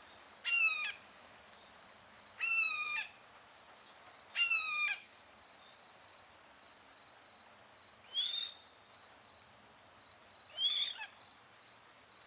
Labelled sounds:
Blue Jay (Cyanocitta cristata)
- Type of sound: call